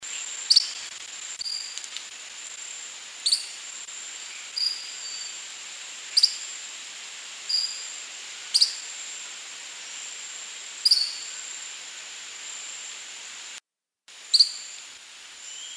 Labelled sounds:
Short-tailed Pygmy Tyrant (Myiornis ecaudatus)
- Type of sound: call
- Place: São Gabriel da Cachoeira, Amazonas, Brazil
- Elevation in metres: 70
- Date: 1998-12-16 16:13
- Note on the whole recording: Right bank of rio Negro. Terra firme forest. Two cuts, natural and after playback, of two birds in open midstory. Tiny (7-8cm) - head grey - faint eye-ring (full or semi?) - flattish bill - back olive green - below pale grey, slightly streaky - tail exceptionally short